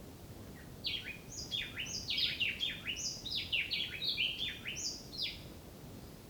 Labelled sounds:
Buff-breasted Wren (Cantorchilus leucotis)
- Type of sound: call
- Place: Santa Marta, Magdalena, Colombia
- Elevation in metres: 40
- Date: 2017-10-04 13:00